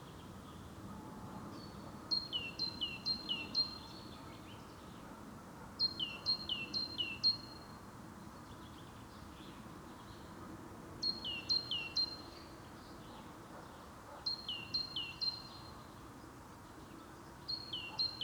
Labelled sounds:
Great Tit (Parus major)
- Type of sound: song
- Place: Gambaiseuil, Yvelines, Île-de-France, France
- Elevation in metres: 150
- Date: 2018-02-18 08:00